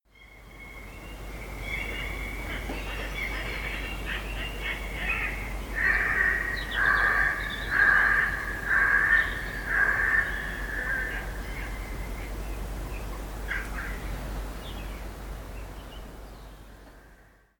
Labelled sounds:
Red-necked Grebe (Podiceps grisegena)
- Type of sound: display
- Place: Enonkoski kirkonkylä, Southern Savonia, Finland
- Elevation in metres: 80
- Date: 2017-06-13 23:40